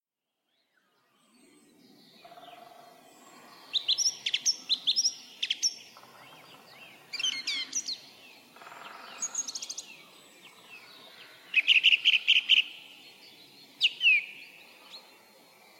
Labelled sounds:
Song Thrush (Turdus philomelos)
- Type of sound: call
- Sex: male
- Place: Gmina Kłaj, Wieliczka County, Lesser Poland Voivodeship, Poland
- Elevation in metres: 200
- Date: 2014-03-23 07:00